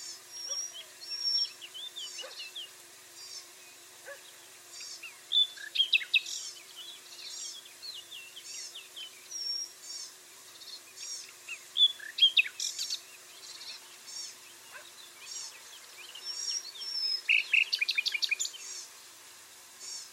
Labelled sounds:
Common Nightingale (Luscinia megarhynchos)
- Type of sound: song